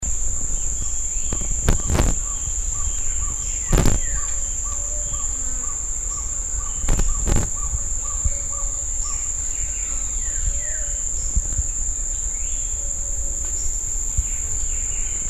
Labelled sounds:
Black-tailed Trogon (Trogon melanurus)
- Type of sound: song
- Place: San Jose de Guaviare - Departamento del Guaviare, Colombia
- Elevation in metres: 50
- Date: 2012-06-26 12:48